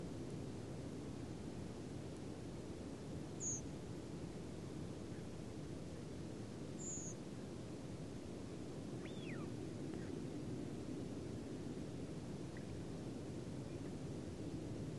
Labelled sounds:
Redwing (Turdus iliacus)
- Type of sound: nocturnal flight call
- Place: Barleycove, County Cork, Ireland
- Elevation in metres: 0
- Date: 2022-12-14 04:00